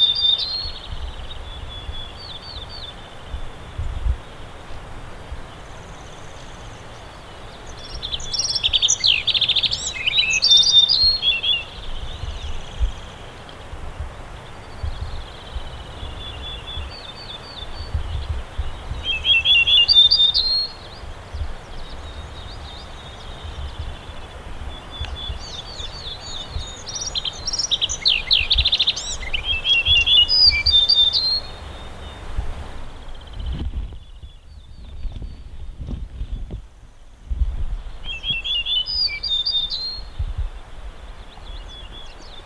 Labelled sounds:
Yellow-breasted Bunting (Emberiza aureola)
- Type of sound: alarm call, call, flight call
- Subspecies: ornata
- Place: Russian Federation-, Russian Federation
- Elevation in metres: 60
- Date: 2008-06-11 07:30